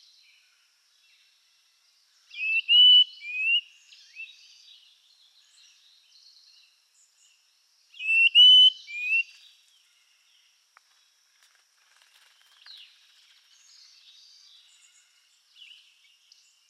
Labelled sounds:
Greater Pewee (Contopus pertinax)